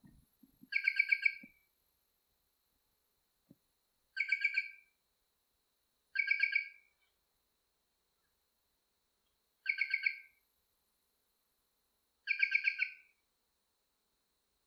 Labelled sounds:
Plush-crested Jay (Cyanocorax chrysops)
- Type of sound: call
- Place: Florida, Departamento de Santa Cruz, Bolivia
- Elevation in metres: 2100
- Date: 2021-03-10 10:02
- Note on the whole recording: Two birds feeding trough mid-level Yungas forest